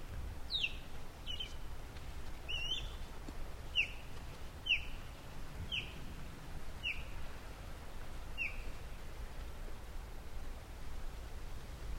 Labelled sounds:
Western Osprey (Pandion haliaetus)